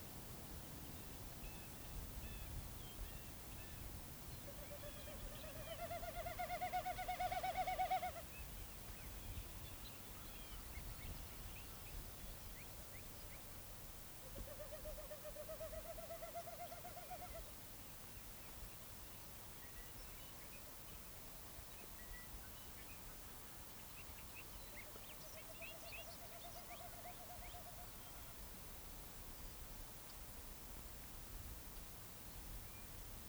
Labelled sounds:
Wilson's Snipe (Gallinago delicata)
- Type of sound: flight call
- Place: Kawartha Lakes (near Kirkfield), Kawartha Lakes, Ontario, Canada
- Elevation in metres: 260
- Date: 2023-05-25 10:00